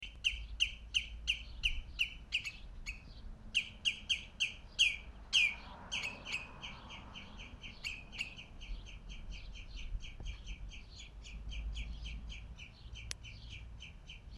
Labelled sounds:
Common Redshank (Tringa totanus)
- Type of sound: alarm call
- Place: Brekne, Farsund, Vest-Agder, Norway
- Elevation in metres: 3
- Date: 2017-06-15 13:05
- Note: One pair protecting their three chicks